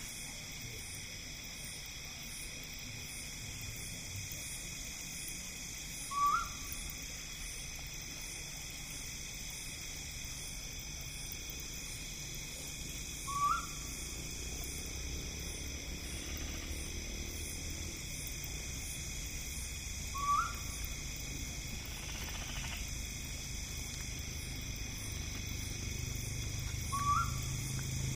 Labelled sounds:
Sulawesi Scops Owl (Otus manadensis)
- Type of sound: song
- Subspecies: manadensis
- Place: Sulawesi, near Wuasa, Indonesia
- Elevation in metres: 1200
- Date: 2011-08-10 20:00